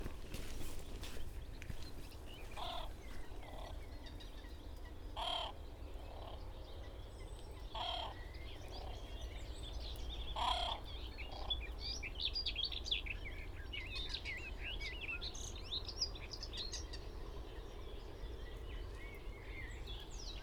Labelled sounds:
Great Crested Grebe (Podiceps cristatus)
- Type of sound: call
- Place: Great Britain, Somerset, England, United Kingdom
- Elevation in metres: 0
- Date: 2019-04-26 13:40